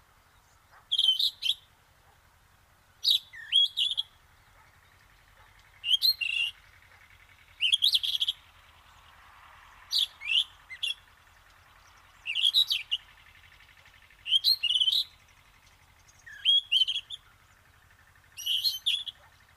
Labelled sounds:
Rufous-tailed Scrub Robin (Cercotrichas galactotes)
- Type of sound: song